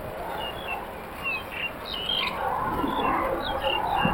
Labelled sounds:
Black-collared Starling (Gracupica nigricollis)
- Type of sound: call, song
- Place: Phnom Penh, Russei Keo, Kandal, Cambodia
- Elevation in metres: 10
- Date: 2015-02-10 10:30